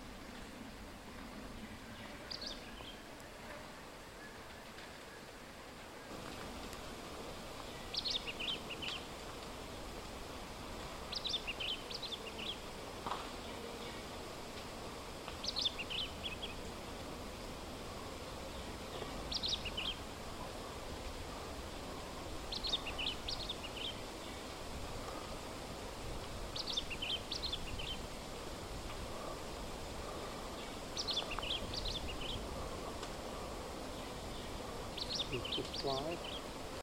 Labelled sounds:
Lemon-bellied Flyrobin (Microeca flavigaster)
- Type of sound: song